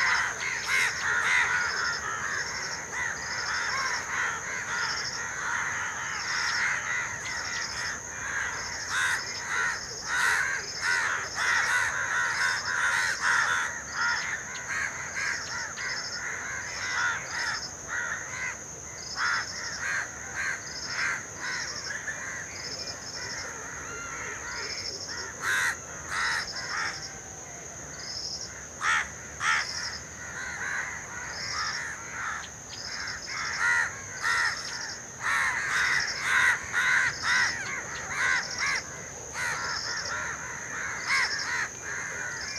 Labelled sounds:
House Crow (Corvus splendens)
- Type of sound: flight call